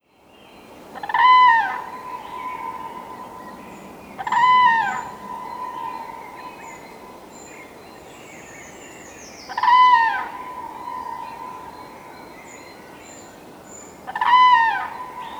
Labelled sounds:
Common Crane (Grus grus)
- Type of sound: call
- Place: Porvarinlahti, Helsinki, Uusimaa, Finland
- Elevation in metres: 0
- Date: 2024-04-18 05:33